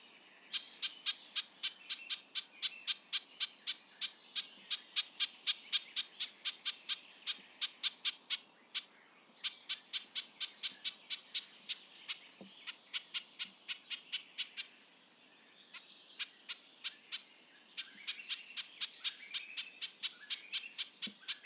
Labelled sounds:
Garden Warbler (Sylvia borin)
- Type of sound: alarm call
- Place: Almbacken, Säterdalen, Sweden
- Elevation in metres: 130
- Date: 2014-05-29 05:27
- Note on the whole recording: Continuous alarms from a bird hidden in the bushes close to the water